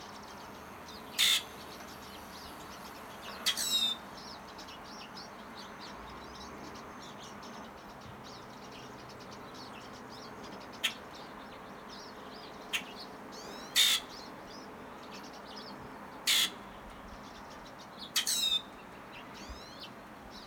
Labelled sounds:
Common Grackle (Quiscalus quiscula)
- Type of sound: call
- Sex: male
- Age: adult
- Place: Lyons, Boulder County, Colorado, United States
- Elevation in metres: 1700
- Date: 2020-05-02 13:54